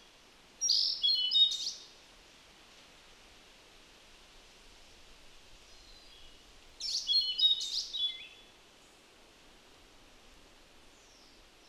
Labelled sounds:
Black-headed Nightingale-Thrush (Catharus mexicanus)
- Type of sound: song